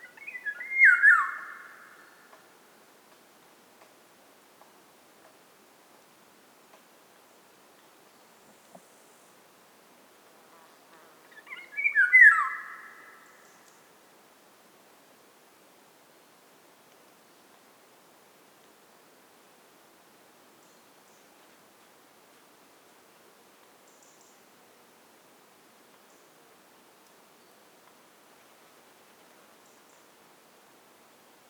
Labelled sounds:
Eurasian Golden Oriole (Oriolus oriolus)